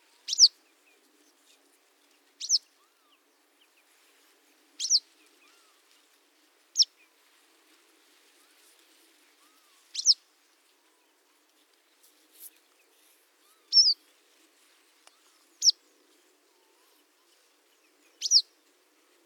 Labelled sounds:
Western Yellow Wagtail (Motacilla flava)
- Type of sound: call
- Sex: female
- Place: Asköviken, Västerås, Sweden
- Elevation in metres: 10
- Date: 2014-06-15 17:10
- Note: Calls from a female in the top of a reed, with insects in her beak. There were several other individuals nearby, both males and females. Sunny and warm, no wind